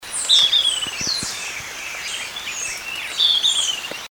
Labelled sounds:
Grey-breasted Flycatcher (Lathrotriccus griseipectus)
- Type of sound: song
- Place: Sozoranga, Loja, Ecuador
- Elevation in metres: 1700
- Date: 2009-02-11